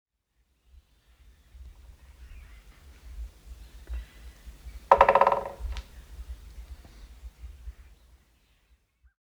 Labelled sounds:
Guayaquil Woodpecker (Campephilus gayaquilensis)
- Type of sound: drumming
- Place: Quebrada Limon, Lambayeque, Peru
- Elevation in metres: 400